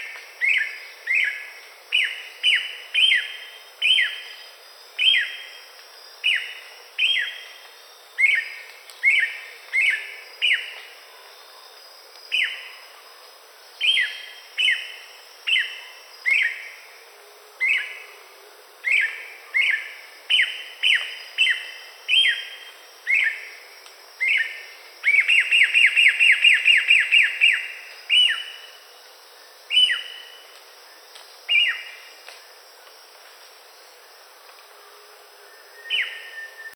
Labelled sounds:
Scarlet-rumped Cacique (Cacicus microrhynchus)
- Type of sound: call